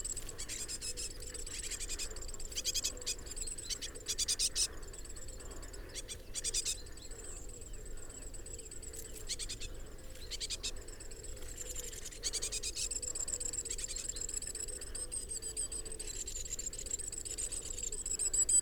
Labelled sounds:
Great Tit (Parus major)
- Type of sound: begging call, call
- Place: Ryedale District (near Helperthorpe), North Yorkshire, England, United Kingdom
- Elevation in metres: 90
- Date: 2018-06-24 05:35